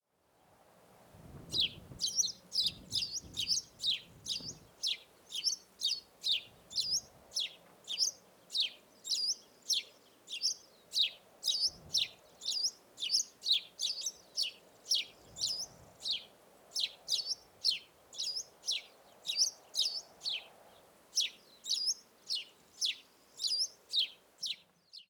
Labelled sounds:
Spanish Sparrow (Passer hispaniolensis)
- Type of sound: song
- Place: Maxorata (near La Oliva), Las Palmas, Canarias, Spain
- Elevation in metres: 220
- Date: 2016-04-18 17:30